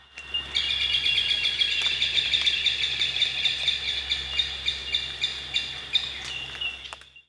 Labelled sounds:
Bell Miner (Manorina melanophrys)
- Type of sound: call
- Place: Dharug National Park (near Gunderman), New South Wales, Australia
- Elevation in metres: 220
- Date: 2015-03-20 07:30
- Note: Faster variation of call